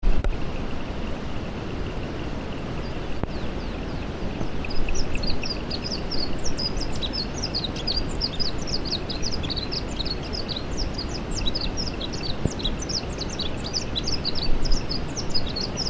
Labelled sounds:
Moustached Flowerpiercer (Diglossa mystacalis)
- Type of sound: song
- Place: Puente Carrizales area, Satipo Road, Junin, Peru
- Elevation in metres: 3400
- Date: 2013-07-03 8:30